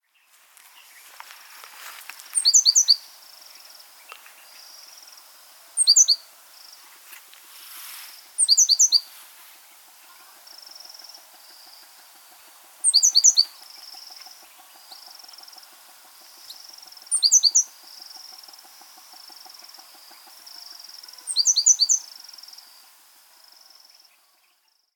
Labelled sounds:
African Blue Tit (Cyanistes teneriffae)
- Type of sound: call
- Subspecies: ultramarinus
- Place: Ifri, Province de Tinghir, Drâa-Tafilalet, Morocco
- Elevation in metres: 1400
- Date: 2019-10-09 19:00